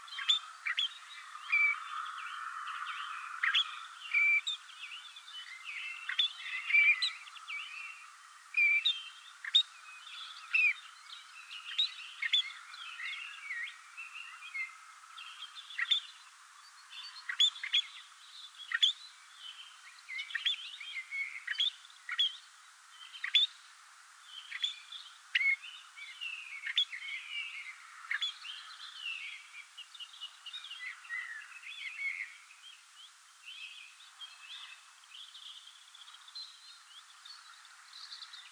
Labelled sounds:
Great Grey Shrike (Lanius excubitor)